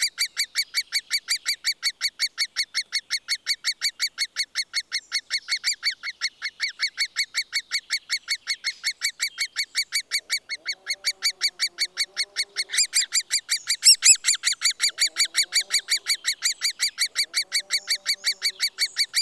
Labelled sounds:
Great Spotted Woodpecker (Dendrocopos major)
- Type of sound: begging call